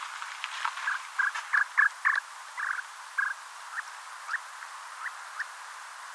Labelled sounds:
Rufous-bellied Seedsnipe (Attagis gayi)
- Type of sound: call
- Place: Santa Eulalia road, Lima, Peru
- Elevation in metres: 2600
- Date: 2015-06-02 11:00